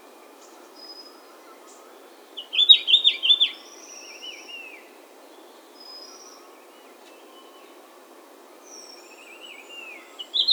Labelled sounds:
Whistler's Warbler (Phylloscopus whistleri)
- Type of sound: song